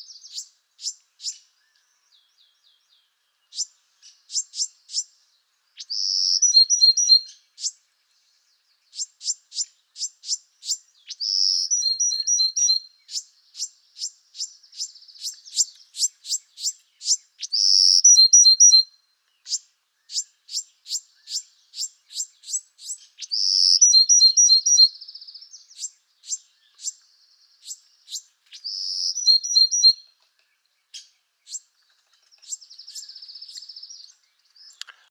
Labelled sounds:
Bewick's Wren (Thryomanes bewickii)